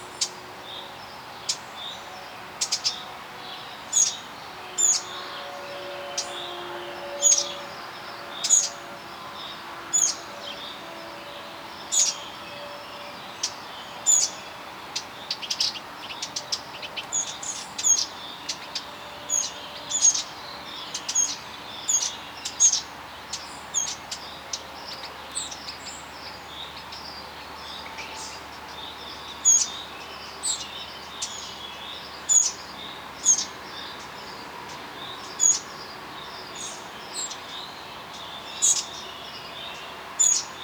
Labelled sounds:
Eurasian Blackcap (Sylvia atricapilla)
- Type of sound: begging call